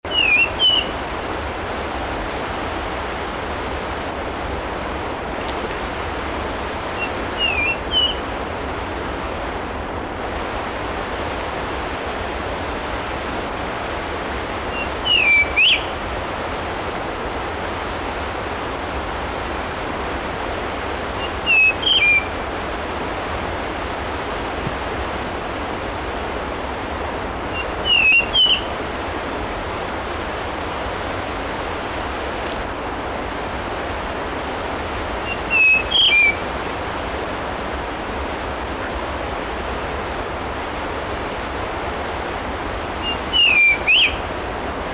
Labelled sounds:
Olive-flanked Ground Robin (Cossypha anomala)
- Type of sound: song
- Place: Kisinga Rugaro Forest Reserve (aka - Kisinga Lugano), Tanzania
- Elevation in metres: 1770
- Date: 1992-01-31 06:05